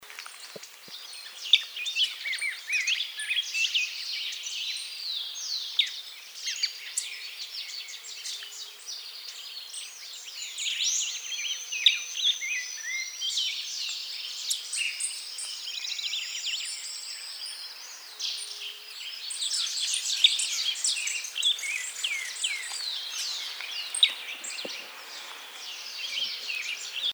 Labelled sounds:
Small-billed Elaenia (Elaenia parvirostris)
- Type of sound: call
- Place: Presa near Comarapa, Santa Cruz, Bolivia
- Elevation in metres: 1700
- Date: 2012-12-31 08:00
- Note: 'Chew' call from the same individual asXC126725. Vocalizing from within dense scrub on slope in hilly deciduous woodland